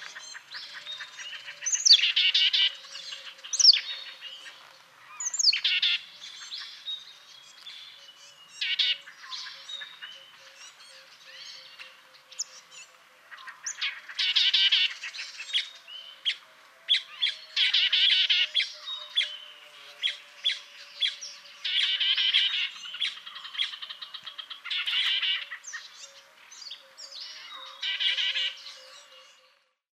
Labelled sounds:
Acacia Tit (Melaniparus thruppi)
- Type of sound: call